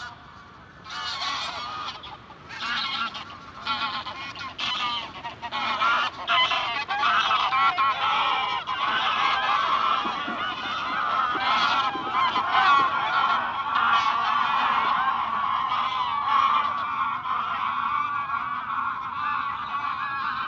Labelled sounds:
Greylag Goose (Anser anser)
- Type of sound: flight call